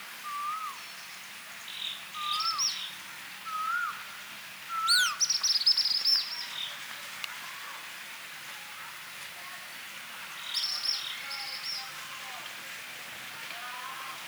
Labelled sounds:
Asian Palm Swift (Cypsiurus balasiensis)
- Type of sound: call
- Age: adult
- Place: Kaeng Krachan. Nana Resort and adjacent farmland, Thailand
- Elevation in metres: 60
- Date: 2023-02-15 15:30
- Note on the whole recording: Flying around palms near Nana Resort entrance. Some short notes coming out of birds sitting within palms